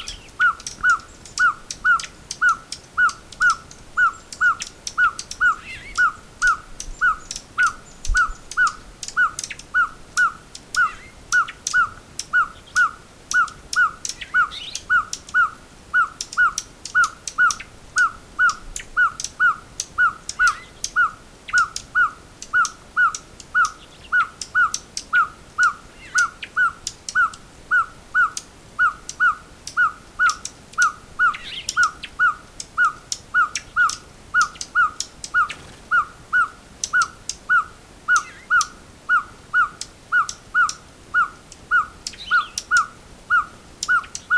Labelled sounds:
Mountain Pygmy Owl (Glaucidium gnoma)
- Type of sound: song